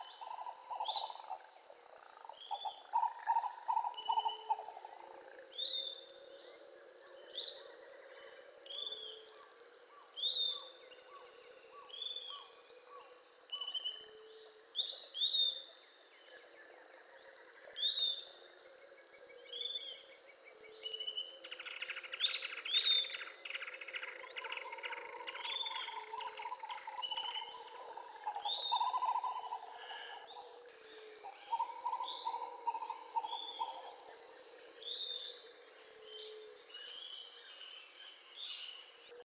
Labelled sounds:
Green Ibis (Mesembrinibis cayennensis)
- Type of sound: call